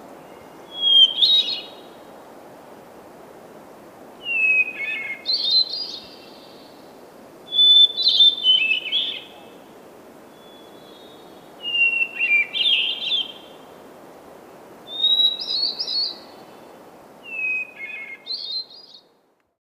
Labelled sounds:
Hermit Thrush (Catharus guttatus)
- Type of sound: song